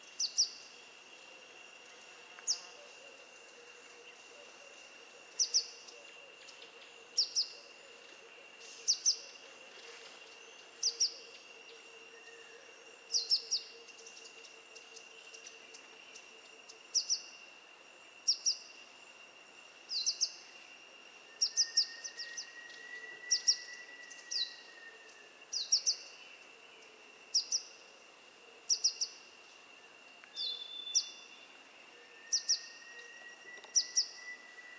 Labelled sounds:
Collared Sunbird (Hedydipna collaris)
- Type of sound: call
- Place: Ntonso, Kwabre East, Ashanti Region, Ghana
- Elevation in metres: 340
- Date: 2023-01-09 09:00